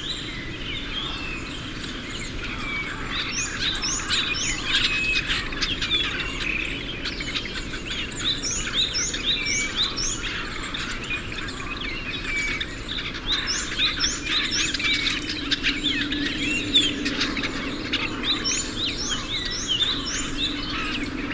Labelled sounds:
Japanese Tit (Parus minor)